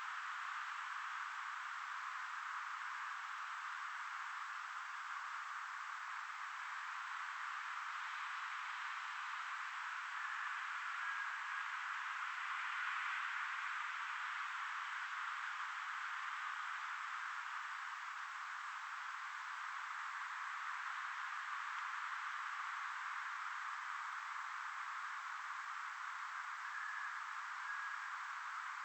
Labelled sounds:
Eurasian Jay (Garrulus glandarius)
- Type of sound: call